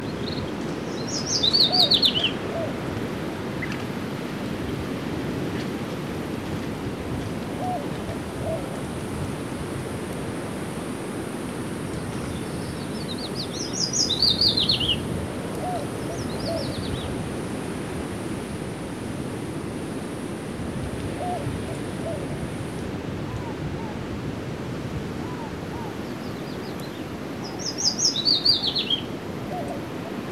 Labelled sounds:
Mangrove Warbler (Setophaga petechia)
- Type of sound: song
- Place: Barra de Toro area, Tamaulipas 0 -, Mexico
- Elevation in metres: 100
- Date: 2000-06-09 12:00